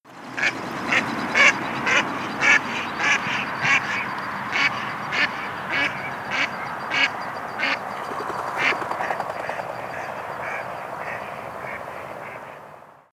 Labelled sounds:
Mallard (Anas platyrhynchos)
- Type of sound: flight call
- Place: De Gennes (near Albi), Tarn, Occitanie, France
- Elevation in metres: 180
- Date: 2020-01-24 13:30
- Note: SennheiserME66-K6/MixPre 3 II ; High Pass Filter 300Hz 6db ; Same bird as XC522282 (by Cédric Mroczko), recorded at the same moment, from the same distance and during the same duration but with a different mic/recorder combo